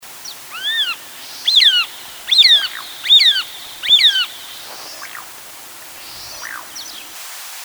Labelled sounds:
Thick-billed Miner (Geositta crassirostris)
- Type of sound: song?
- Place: Lomas de Lachay, Lima, Peru
- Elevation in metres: 450
- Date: 2003-05-10 11:05
- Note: In response to playback of no. 3511